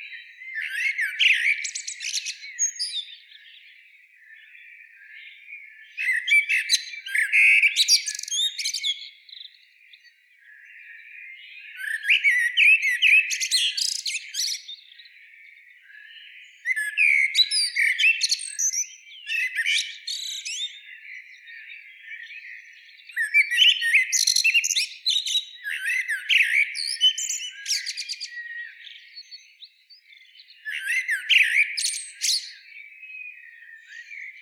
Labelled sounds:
Common Blackbird (Turdus merula)
- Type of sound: song